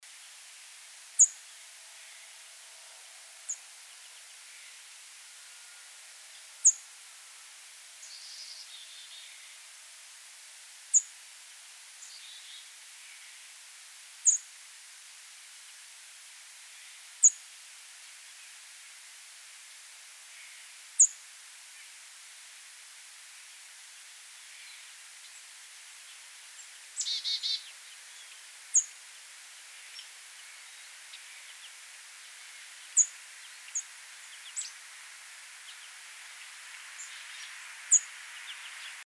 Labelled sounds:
American Tree Sparrow (Spizelloides arborea)
- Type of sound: flight call
- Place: Elsen's Hill, DuPage County, Illinois, United States
- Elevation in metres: 240
- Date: 2016-11-11 07:34
- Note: Given while perched